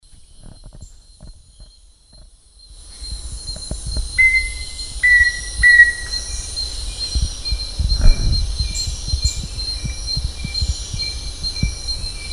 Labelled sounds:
Black-faced Antthrush (Formicarius analis)
- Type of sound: song
- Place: El Ceibo Station, Braulio Carrillo National Park, Costa Rica
- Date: 2009-06-12